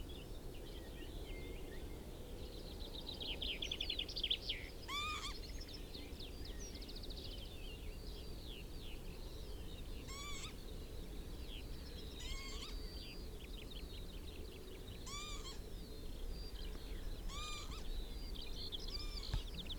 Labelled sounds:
Northern Lapwing (Vanellus vanellus)